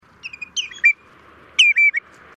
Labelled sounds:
Common Redshank (Tringa totanus)
- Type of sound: call
- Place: La Tancada, Delta de l'Ebre, Catalunya, Spain
- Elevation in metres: 0
- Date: 2012-04-01 08:01